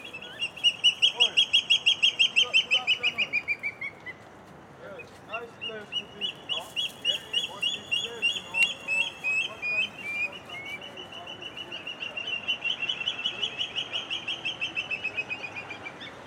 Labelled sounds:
Senegal Thick-knee (Burhinus senegalensis)
- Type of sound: call
- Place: Bird Watcher Association (near Serrekunda), Kanifing Municipal Council, Kanifing, Gambia
- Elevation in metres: 0
- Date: 2023-02-09 20:00
- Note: several birds calling, voice of the local guide à Kotu Bridge, noise oj the ocean in background